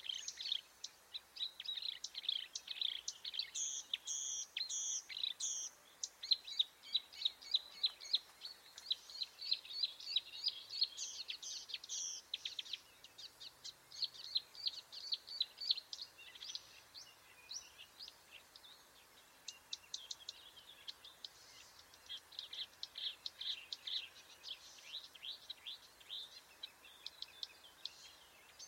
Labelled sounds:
Marsh Warbler (Acrocephalus palustris)